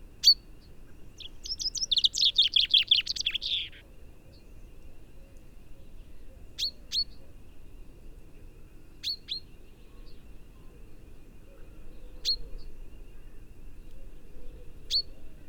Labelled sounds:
Common Chaffinch (Fringilla coelebs)
- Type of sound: song